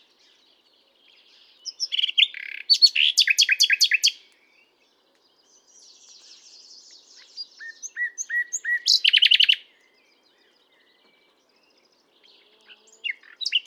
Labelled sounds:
Common Nightingale (Luscinia megarhynchos)
- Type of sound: song